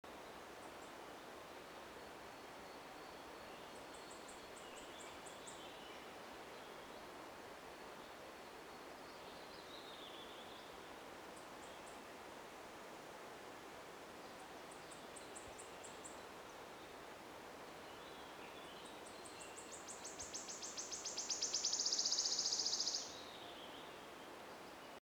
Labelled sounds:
Wood Warbler (Phylloscopus sibilatrix)
- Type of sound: song
- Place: Inowłódz, Dolina Pilicy, Poland
- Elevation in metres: 180
- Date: 2012-05-04 13:14